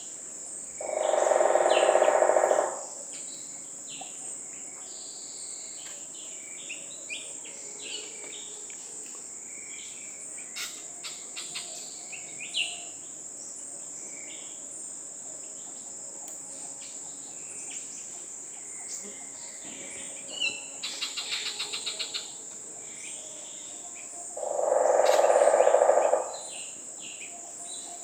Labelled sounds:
Bamboo Woodpecker (Gecinulus viridis)
- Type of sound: drumming
- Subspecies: viridis
- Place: Ton Teng Waterfall Trail, Sri Phang Nga National Park, Thailand
- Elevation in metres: 70
- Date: 2024-03-06 07:00